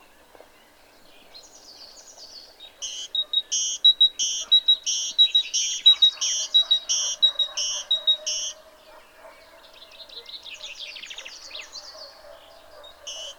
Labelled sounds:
Great Tit (Parus major)
- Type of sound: song
- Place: Arboussols, Pyrénées-Orientales, Occitanie, France
- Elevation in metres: 550
- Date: 2019-04-06 07:00
- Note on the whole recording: Tascam DR05 et Wildtronics parabole